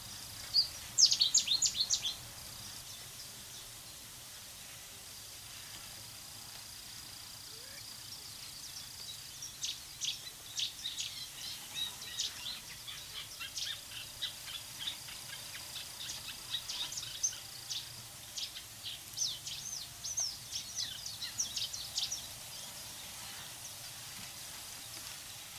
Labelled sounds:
African Reed Warbler (Acrocephalus baeticatus)
- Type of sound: song